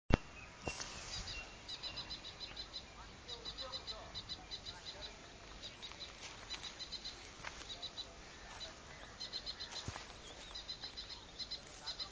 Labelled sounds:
Ashy Prinia (Prinia socialis)
- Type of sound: alarm call
- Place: Falna, Pali, Rajasthan, India
- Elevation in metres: 280
- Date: 2014-12-25 01:30
- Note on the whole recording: This bird was moving inside the bushes